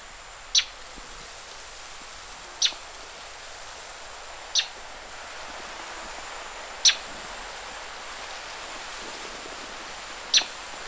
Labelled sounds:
Tropical Mockingbird (Mimus gilvus)
- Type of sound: call
- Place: Celestun, Yucatan 0 -, Mexico
- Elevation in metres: 100
- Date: 1998-11-29 07:00